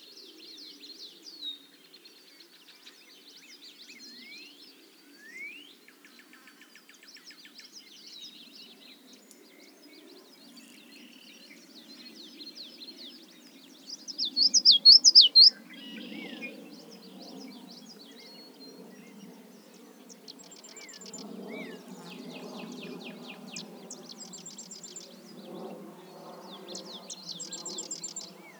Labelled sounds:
Common Yellowthroat (Geothlypis trichas)
- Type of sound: song